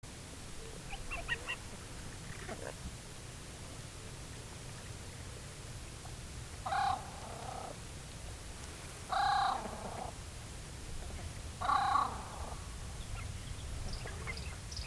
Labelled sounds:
Great Crested Grebe (Podiceps cristatus)
- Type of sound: call
- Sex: male
- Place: Khromtau District, Aktobe, Kazakhstan
- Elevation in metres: 260
- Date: 2014-04-27 20:00